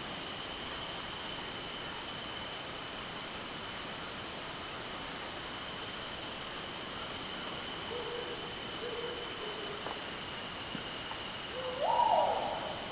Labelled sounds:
African Wood Owl (Strix woodfordii)
- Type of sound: call